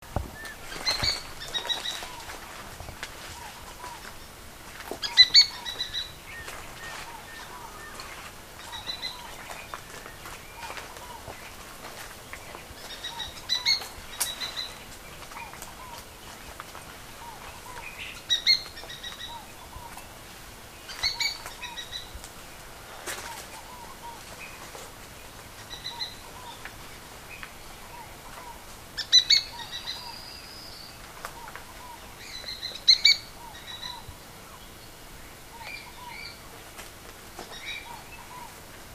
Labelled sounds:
White-whiskered Spinetail (Synallaxis candei)
- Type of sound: song
- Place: Perico, Riohacha, La Guajira, Colombia
- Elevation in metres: 5
- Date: 2010-02-06 09:30
- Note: two birds calling back and forth